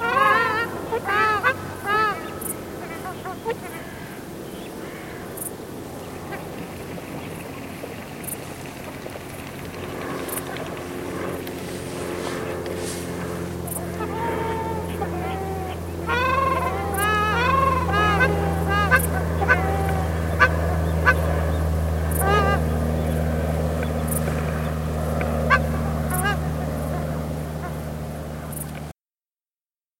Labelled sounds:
Ruddy Shelduck (Tadorna ferruginea)